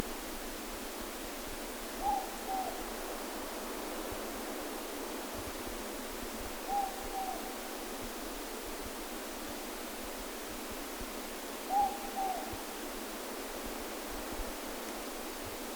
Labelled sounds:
Morepork (Ninox novaeseelandiae)
- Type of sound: song
- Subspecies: novaeseelandiae
- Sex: male
- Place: Abel Tasman National Park, Tasman District, Tasman, New Zealand
- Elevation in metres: 0
- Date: 2014-01-02 18:00